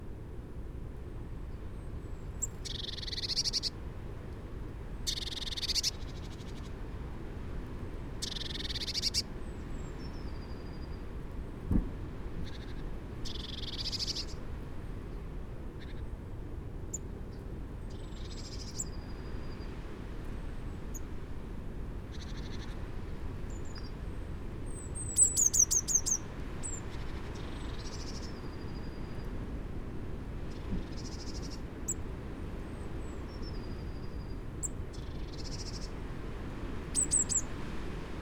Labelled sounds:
Eurasian Blue Tit (Cyanistes caeruleus)
- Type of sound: call
- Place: Ryedale District (near West Lutton), North Yorkshire, England, United Kingdom
- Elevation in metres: 100
- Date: 2015-02-23 07:53